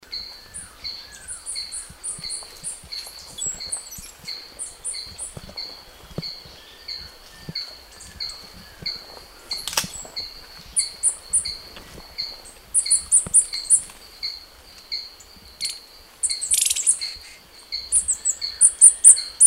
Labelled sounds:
Grey-crowned Tetraka (Xanthomixis cinereiceps)
- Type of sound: call, song
- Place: Ranomafana National Park, Fianarantsoa, Madagascar
- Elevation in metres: 1100
- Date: 2013-12-23 10:00